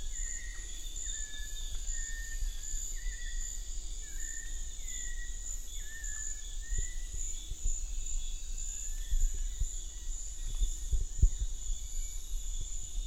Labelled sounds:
White-necked Thrush (Turdus albicollis)
- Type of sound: song